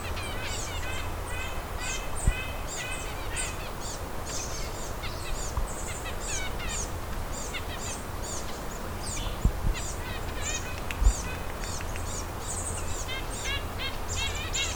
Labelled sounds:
Red-breasted Nuthatch (Sitta canadensis)
- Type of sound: call